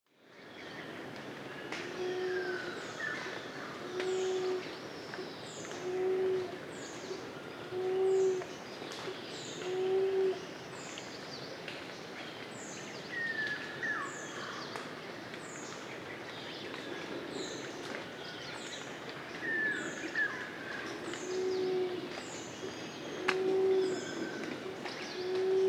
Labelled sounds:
Common Emerald Dove (Chalcophaps indica)
- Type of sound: song
- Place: Bardiya National Park, Bardiya, Lumbini Province, Nepal
- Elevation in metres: 170
- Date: 2023-02-26 07:00